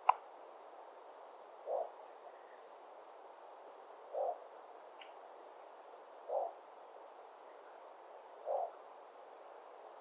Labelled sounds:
Little Bittern (Ixobrychus minutus)
- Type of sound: song